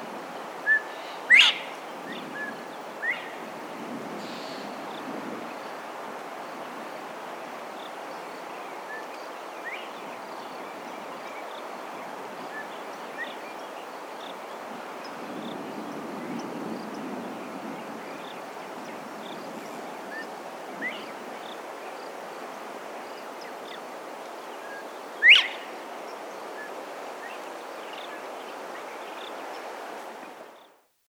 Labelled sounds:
Northern Bobwhite (Colinus virginianus)
- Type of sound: song